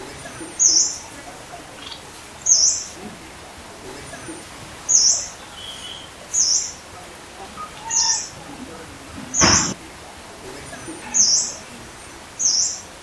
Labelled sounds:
Yellow-browed Warbler (Phylloscopus inornatus)
- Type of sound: call
- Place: Tmat Boey, Preah Vihear Province, Cambodia
- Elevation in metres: 70
- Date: 2015-02-07 13:30